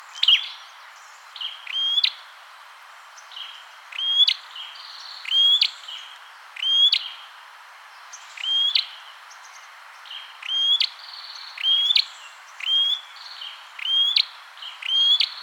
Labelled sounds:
Ashy Tailorbird (Orthotomus ruficeps)
- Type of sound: song
- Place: West Coast Park, Singapore
- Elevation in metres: 10
- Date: 2020-04-02 10:26
- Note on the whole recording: A group of 4 Ashy Tailorbirds foraging. The birds calling kept their calls constant i.e. the trilling bird kept trilling, the other birds giving the two note calls kept calling that as well. There's a bloody machine that makes a loud pfshhhshhshhhh noise every 30 seconds